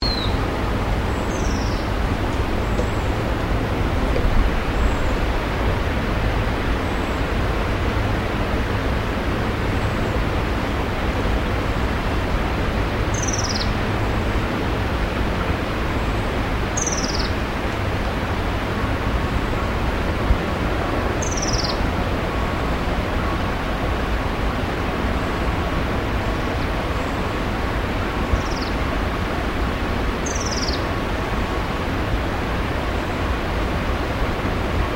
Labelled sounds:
Mountain Peltops (Peltops montanus)
- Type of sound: song
- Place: Indonesia Tembagapura, Freeport, Papua, Indonesia
- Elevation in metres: 2400
- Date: 1997-01-31 10:06